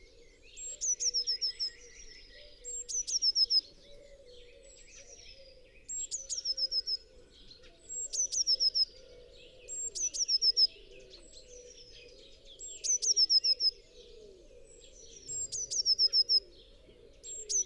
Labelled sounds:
Eurasian Blue Tit (Cyanistes caeruleus)
- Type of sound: song